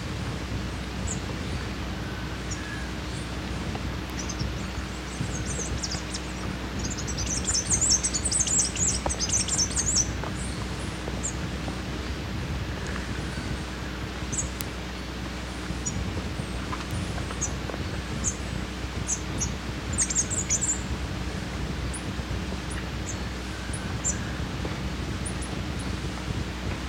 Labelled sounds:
Blue-capped Tanager (Sporathraupis cyanocephala)
- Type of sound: song